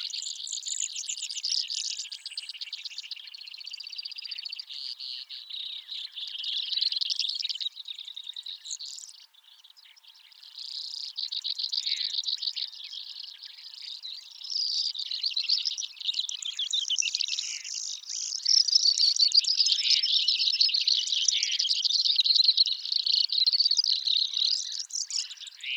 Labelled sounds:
Brewer's Sparrow (Spizella breweri)
- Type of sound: song